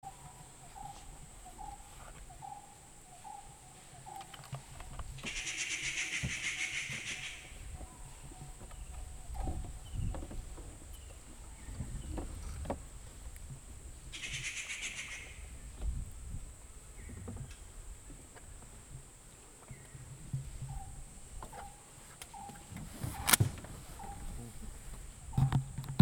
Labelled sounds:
Rufous Treepie (Dendrocitta vagabunda)
- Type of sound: song
- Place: Kanha Tiger Reserve, Madhya Pradesh, India
- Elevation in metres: 550
- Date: 2017-05-08 09:30
- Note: The Rufous Treepie's cackling sound can be heard twice in the recording, at 0:05 and at 0:14 seconds. The barbet can be heard for the first 5 seconds and then for the last 5 seconds. The barbet was probably singing to proclaim territory and/or attract a mate